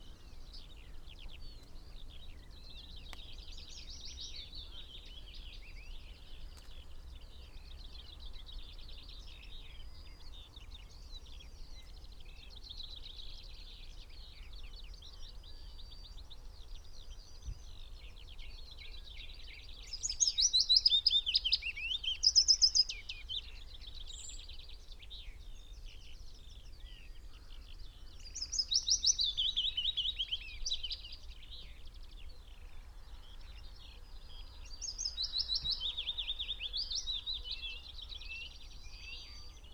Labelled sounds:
Willow Warbler (Phylloscopus trochilus)
- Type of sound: song